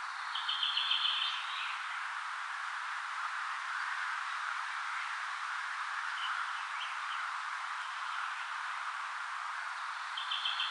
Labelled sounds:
Common Chaffinch (Fringilla coelebs)
- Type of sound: song